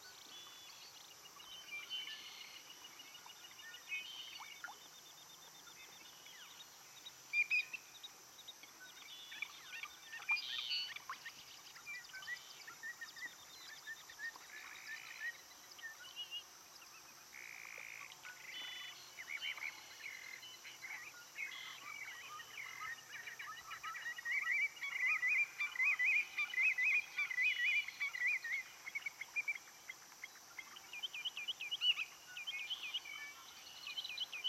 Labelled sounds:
Willet (Tringa semipalmata)
- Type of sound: call